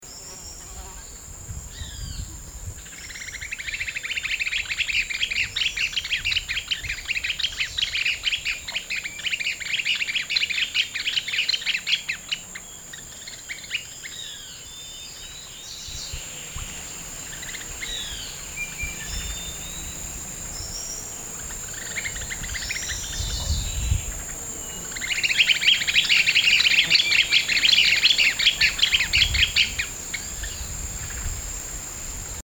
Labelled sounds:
Yellow Tyrannulet (Capsiempis flaveola)
- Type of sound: call, duet, song
- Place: Puerto Ballivian, Trinidad, Bolivia
- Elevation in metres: 150
- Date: 2019-04-05 09:09